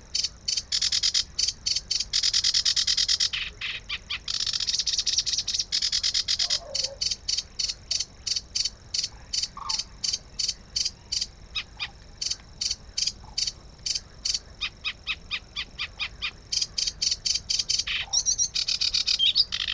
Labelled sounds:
Sedge Warbler (Acrocephalus schoenobaenus)
- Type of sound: song